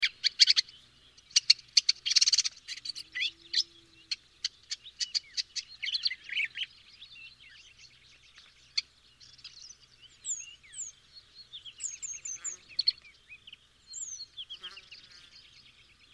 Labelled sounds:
Chestnut-vented Warbler (Curruca subcoerulea)
- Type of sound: song
- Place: Witsand, South Africa
- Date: 2006-12-23